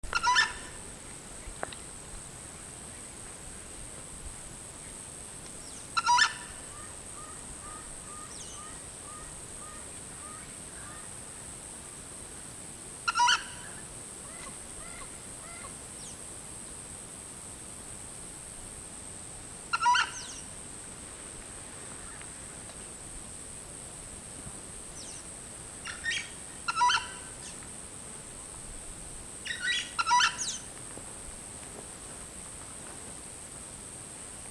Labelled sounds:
Northern Screamer (Chauna chavaria)
- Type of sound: call
- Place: Yondó, Antioquia (Ciénaga de Barbacoas), Colombia
- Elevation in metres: 90
- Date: 2013-01-12 17:40
- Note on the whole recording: Adulto principal, de fondo dos inmaduros en respuesta